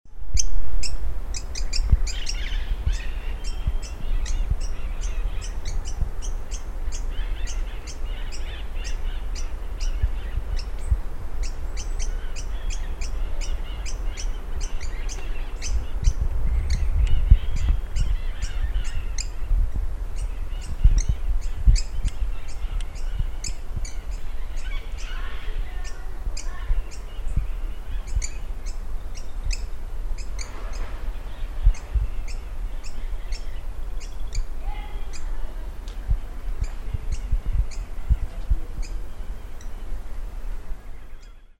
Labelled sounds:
White-lored Warbler (Myiothlypis conspicillata)
- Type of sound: call
- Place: San Lorenzo, Sierra Nevada de Santa Marta, Colombia
- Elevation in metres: 2150
- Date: 2010-01-19 16:00
- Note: 2 birds. Human noises in BG